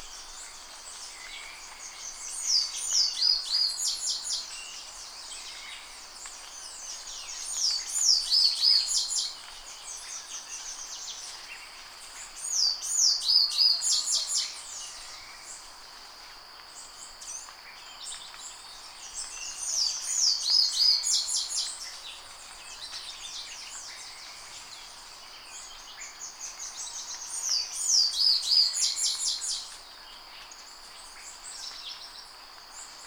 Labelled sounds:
Choco Brushfinch (Atlapetes crassus)
- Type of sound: song
- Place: Vía a las Cascadas, Mindo, Pichincha, Ecuador
- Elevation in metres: 1300
- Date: 2023-11-18 06:13